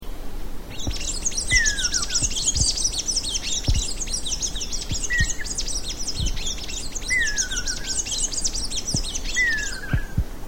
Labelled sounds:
Palm Tanager (Thraupis palmarum)
- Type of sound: Song
- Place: Old rd Cochabamba - V. Tunari, Camp 5; Carrasco NP, Cochabamba, Bolivia
- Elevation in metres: 700
- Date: 1996-09-07 8:40